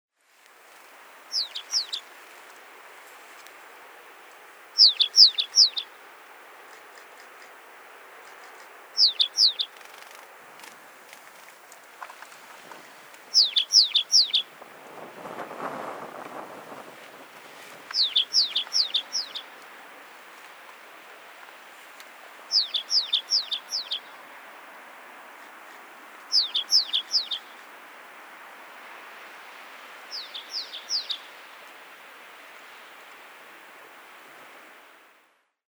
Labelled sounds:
New Zealand Pipit (Anthus novaeseelandiae)
- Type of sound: song
- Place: Tongariro National Park, Ruapehu District, Manawatu-Wanganui, New Zealand
- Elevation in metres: 1600
- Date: 2016-11-21 07:30
- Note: Song from a bird responding to playback in alpine lava rock habitat near ski chairlifts. Sang from atop rocks, never from skylarking flight (perhaps this species doesn't perform such flights?). Only bird detected in area